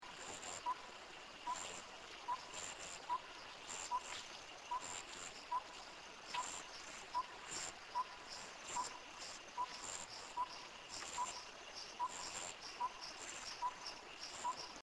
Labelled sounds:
Red-rumped Tinkerbird (Pogoniulus atroflavus)
- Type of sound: song
- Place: Kakum National Park, Ghana
- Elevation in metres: 170
- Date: 2013-06-26 08:30